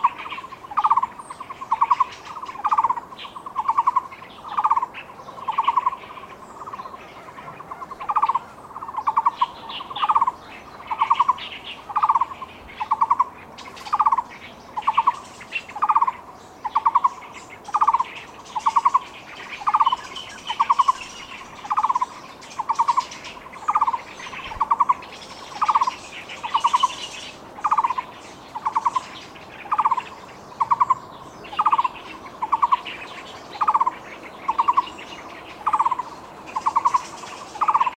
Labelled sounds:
Taiwan Barbet (Psilopogon nuchalis)
- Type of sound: song